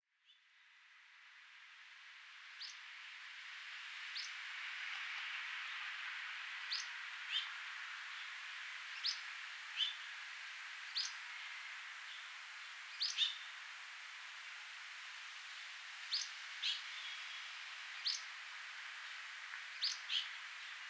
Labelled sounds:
Tufted Tit-Tyrant (Anairetes parulus)
- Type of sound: dawn song
- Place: Plaza Panama, Vitacura, Santiago, Región Metropolitana, Chile
- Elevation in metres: 750
- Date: 2022-03-31 07:30
- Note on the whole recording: 220331_001-Cachudito tempranero.WAV